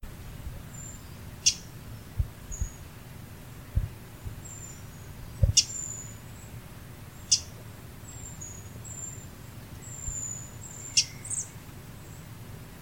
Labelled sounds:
Pacific Wren (Troglodytes pacificus)
- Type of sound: call
- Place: Vashon, King County, Washington, United States
- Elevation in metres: 70
- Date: 2018-07-25 08:00